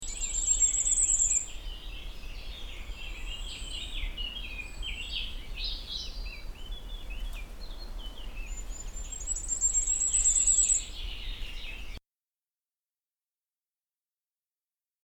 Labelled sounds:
Common Firecrest (Regulus ignicapilla)
- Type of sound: song
- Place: rouet, face au pic saint loup, face nord, France
- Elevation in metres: 350
- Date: 2010-06-06